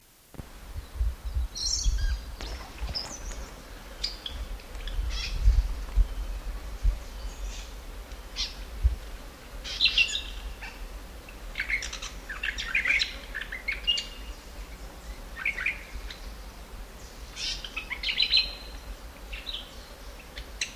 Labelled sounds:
Flame-eared Honeyeater (Lichmera flavicans)
- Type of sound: call, song
- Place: Timor Barat, Gunung Mutis, Indonesia
- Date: 1999-04-26
- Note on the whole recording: Previously published on AVoCet as AV5219. Certainty: 100%. ID determined by: seen. GPS: GoogleEarth. Habitat: in a flowering eucalypt tree. these scratchy and nasal calls